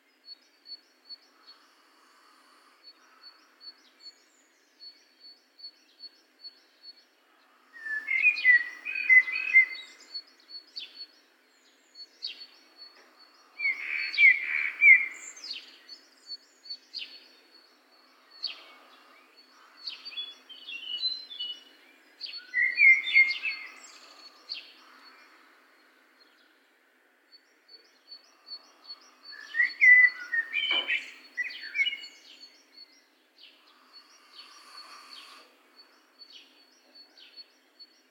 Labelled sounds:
Common Blackbird (Turdus merula)
- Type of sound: song